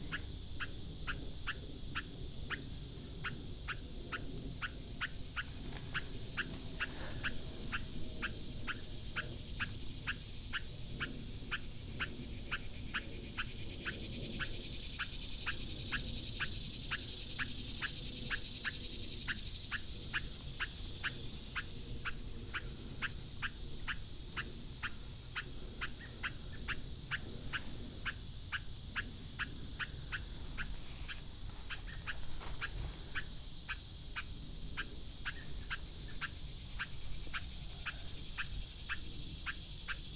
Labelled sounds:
Grey Catbird (Dumetella carolinensis)
- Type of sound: call, chwut
- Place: Sandy Hook, Monmouth Co., NJ, United States
- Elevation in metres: 0
- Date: 2021-08-20 07:30